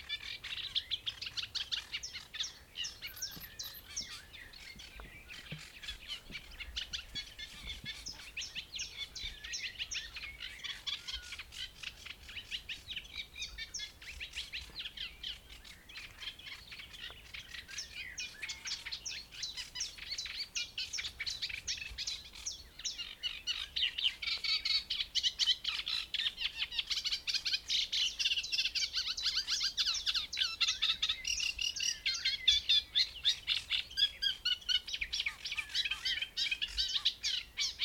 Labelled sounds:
Eurasian Reed Warbler (Acrocephalus scirpaceus)
- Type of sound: song